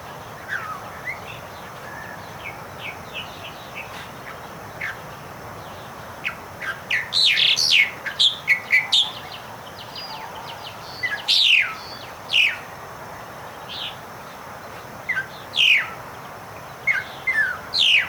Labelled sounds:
Long-tailed Mockingbird (Mimus longicaudatus)
- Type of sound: song